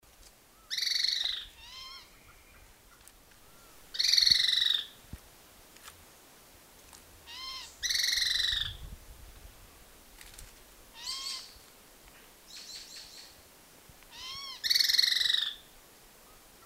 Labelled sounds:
Perija Tapaculo (Scytalopus perijanus)
- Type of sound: call
- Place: Cesar. Manaure, Serranía de Perijá, Páramo de Sabana Rubia, Colombia
- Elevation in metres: 2500
- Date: 2015-03-31 15:00